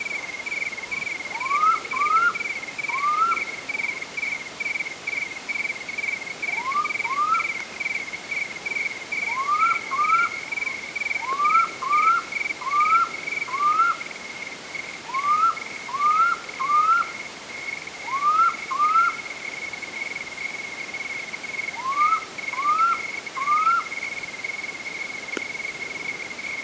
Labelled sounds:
Fiery-necked Nightjar (Caprimulgus pectoralis)